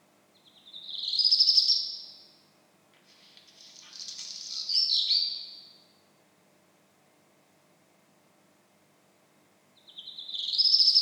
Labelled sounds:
Black Redstart (Phoenicurus ochruros)
- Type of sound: song